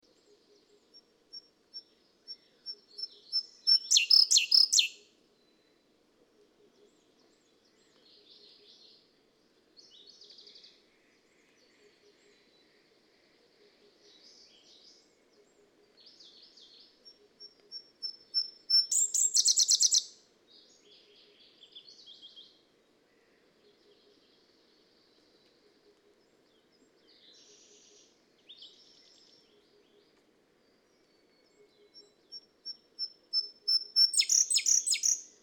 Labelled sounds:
Indian Blue Robin (Larvivora brunnea)
- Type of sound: song
- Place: Foping Nature Reserve, Qinling Mountains, Shaanxi, China
- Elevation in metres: 2140
- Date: 2011-06-08 06:30